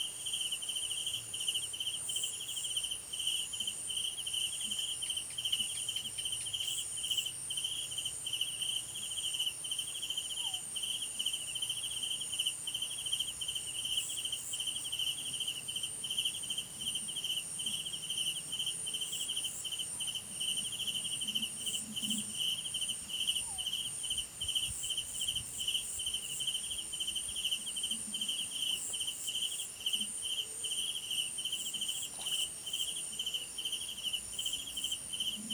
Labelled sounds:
Collared Scops Owl (Otus lettia)
- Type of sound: song